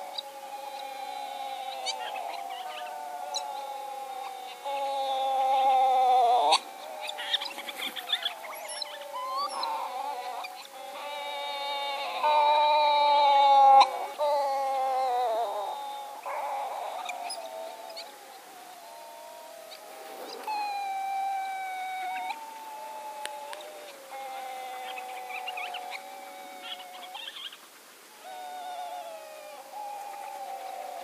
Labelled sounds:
Desertas Petrel (Pterodroma deserta)